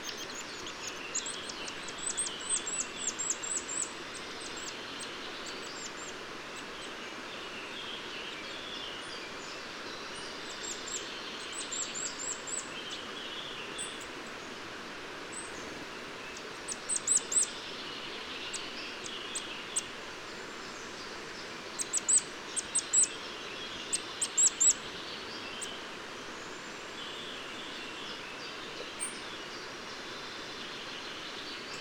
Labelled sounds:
Eurasian Nuthatch (Sitta europaea)
- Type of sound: call